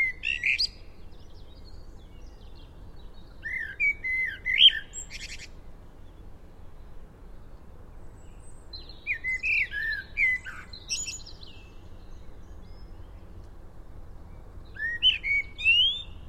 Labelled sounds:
Common Blackbird (Turdus merula)
- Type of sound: song